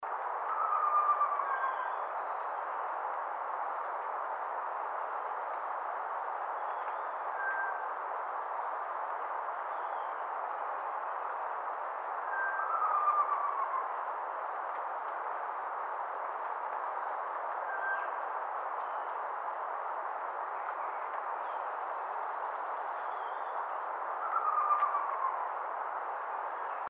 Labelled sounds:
Philippine Trogon (Harpactes ardens)
- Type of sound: song
- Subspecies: linae
- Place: Trail to plateau, Samar National Park HQ, Eastern Visayas, Philippines
- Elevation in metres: 260
- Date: 2020-02-25 07:46